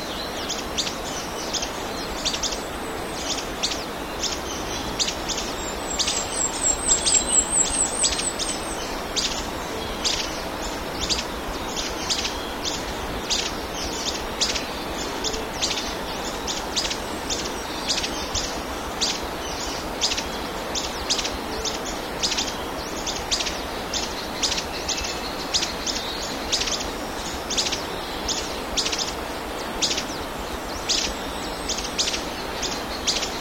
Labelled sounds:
White-throated Tyrannulet (Mecocerculus leucophrys)
- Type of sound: dawnsong